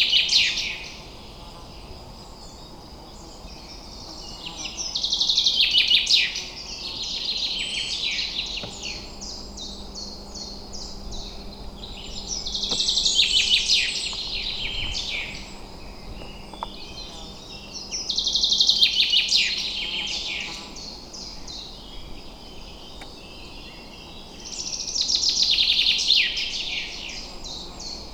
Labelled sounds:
Common Chaffinch (Fringilla coelebs)
- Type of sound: song